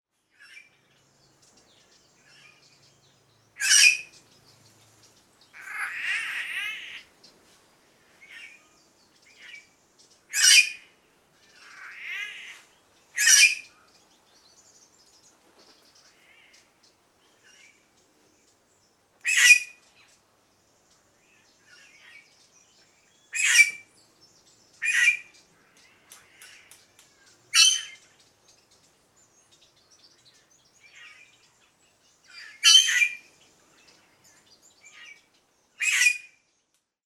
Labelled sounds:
Splendid Starling (Lamprotornis splendidus)
- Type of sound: song
- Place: Entebbe, West Mengo District, Uganda
- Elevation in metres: 1200
- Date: 2019-01-19 14:30